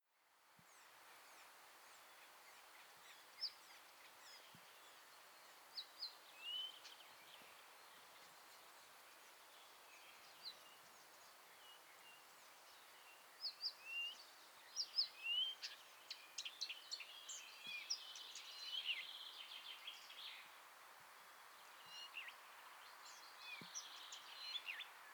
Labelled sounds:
Blyth's Reed Warbler (Acrocephalus dumetorum)
- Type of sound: song
- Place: Jastarnia, Powiat pucki, Pomorskie, Poland
- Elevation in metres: 0
- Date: 2021-05-22 12:04